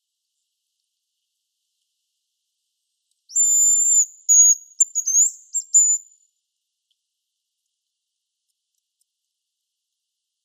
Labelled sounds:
Hazel Grouse (Tetrastes bonasia)
- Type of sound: song